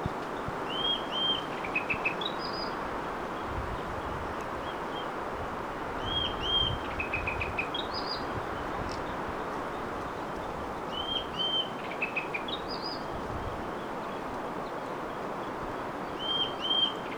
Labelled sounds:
Chestnut-vented Warbler (Curruca subcoerulea)
- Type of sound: call